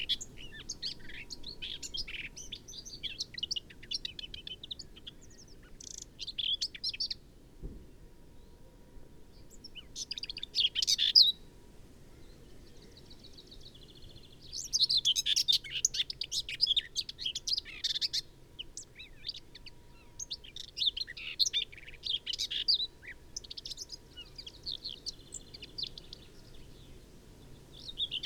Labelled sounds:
Common Whitethroat (Curruca communis)
- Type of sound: song